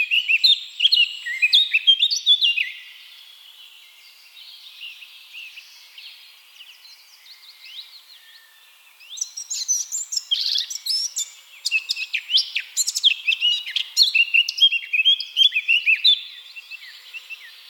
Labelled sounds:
Eurasian Blackcap (Sylvia atricapilla)